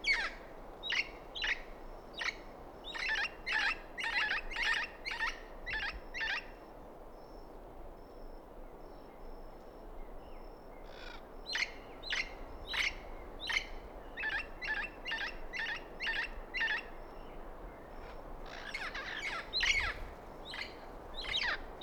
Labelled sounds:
Red-lored Amazon (Amazona autumnalis)